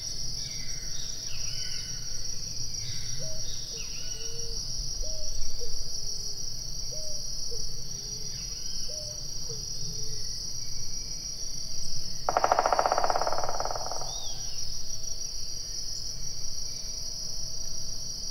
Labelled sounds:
Lineated Woodpecker (Dryocopus lineatus)
- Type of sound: drumming